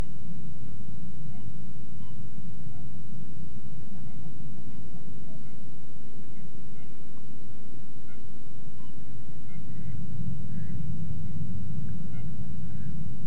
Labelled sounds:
Whooper Swan (Cygnus cygnus)
- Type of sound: nocturnal flight call
- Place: Carne, Wexford, County Wexford, Ireland
- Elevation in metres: 0
- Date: 2022-11-28 02:30